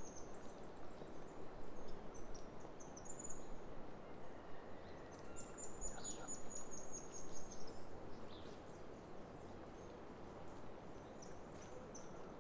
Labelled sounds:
Ash-browed Spinetail (Cranioleuca curtata)
- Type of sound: song